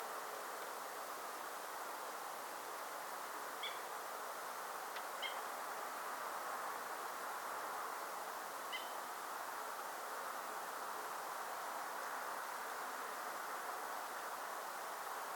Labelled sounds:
Eurasian Coot (Fulica atra)
- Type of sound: nocturnal flight call
- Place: Great Britain (near Shirley), West Midlands, England, United Kingdom
- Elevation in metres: 130
- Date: 2022-03-20 02:00
- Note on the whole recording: Used high pass filter set at 1500khz 12Db to reduce sound of anthropogenic traffic noise. This recording was made during a busy night of recording Eurasian Coots flying over a suburban garden during a nocmig recording session. It is believed the calls may be made in connection with night time territorial flights of bird from a nearby breeding location